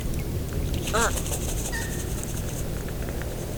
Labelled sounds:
American White Ibis (Eudocimus albus)
- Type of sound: call, flight call
- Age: adult
- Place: Topolobampo, Ahome, Sinaloa, Mexico
- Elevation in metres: 40
- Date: 2020-03-04 08:00
- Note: PARÁBOLA MA1Len 13 en Tascam DR-40x